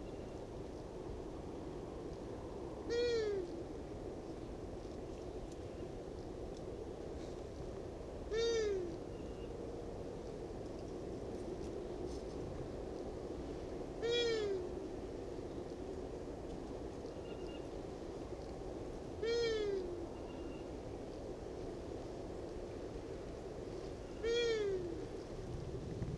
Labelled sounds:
Long-eared Owl (Asio otus)